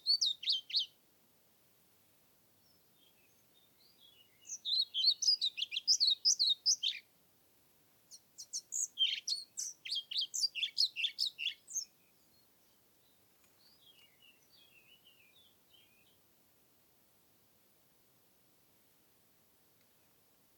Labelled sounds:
European Pied Flycatcher (Ficedula hypoleuca)
- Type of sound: song